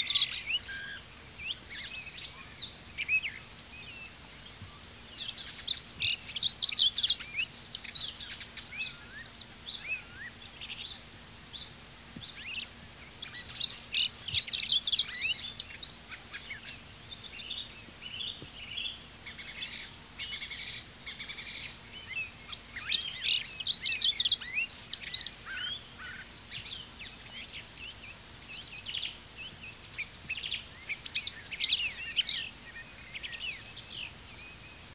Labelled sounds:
Dunnock (Prunella modularis)
- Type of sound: song